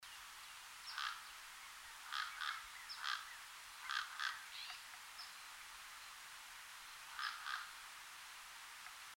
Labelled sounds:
Northern Raven (Corvus corax)
- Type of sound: call
- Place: Merced River, Mariposa County, California, United States
- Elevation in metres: 340
- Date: 2016-08-26 06:00